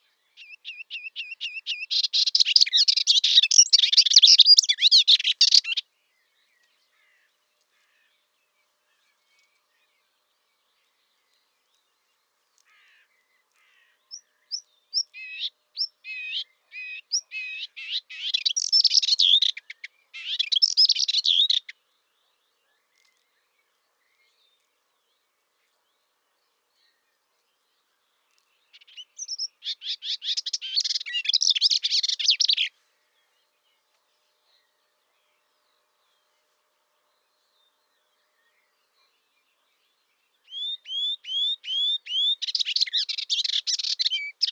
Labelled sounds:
Melodious Warbler (Hippolais polyglotta)
- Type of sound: song
- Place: Chavenay, Yvelines, Île-de-France, France
- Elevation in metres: 130
- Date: 2020-05-08 09:00